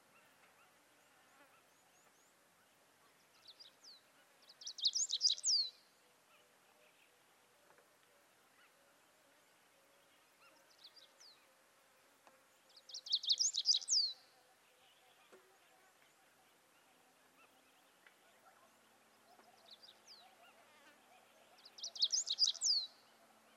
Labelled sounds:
Cinnamon-breasted Bunting (Emberiza tahapisi)
- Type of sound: song
- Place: West Gonja, Northern Region, Ghana
- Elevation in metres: 240
- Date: 2023-01-07 07:30